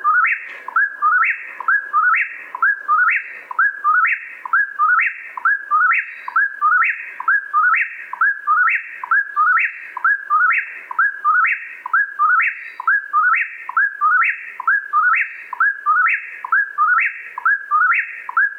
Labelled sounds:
Eastern Whip-poor-will (Antrostomus vociferus)
- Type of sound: song